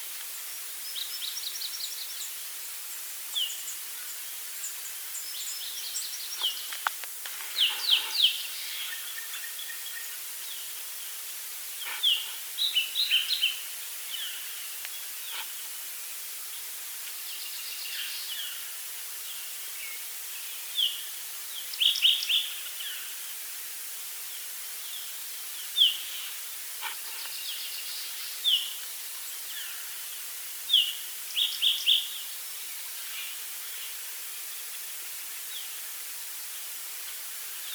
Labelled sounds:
Olive Warbler (Peucedramus taeniatus)